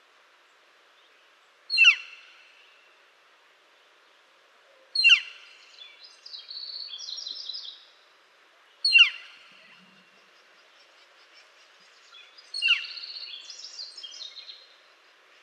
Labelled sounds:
Northern Flicker (Colaptes auratus)